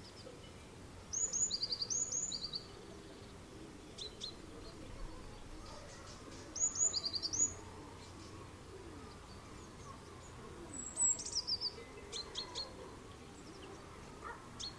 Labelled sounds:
Eurasian Blue Tit (Cyanistes caeruleus)